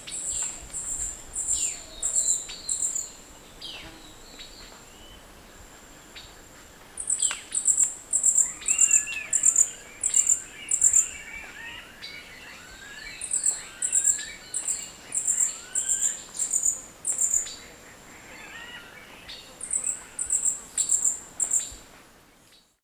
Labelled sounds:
Glittering-throated Emerald (Chionomesa fimbriata)
- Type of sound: song